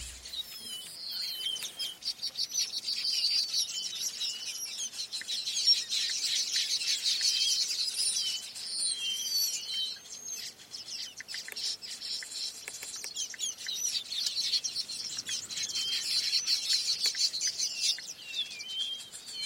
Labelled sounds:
Red-billed Quelea (Quelea quelea)
- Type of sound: song
- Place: Mountain Zebra Park, Cradock, Eastern Cape, South Africa
- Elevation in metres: 1100
- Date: 2014-08-24 11:00
- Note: A large flock of these birds seen singing from a low tree